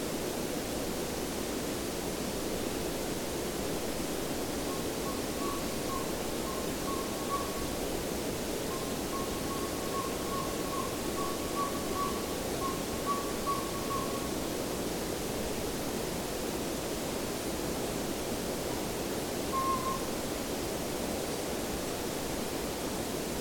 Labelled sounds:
Northern Saw-whet Owl (Aegolius acadicus)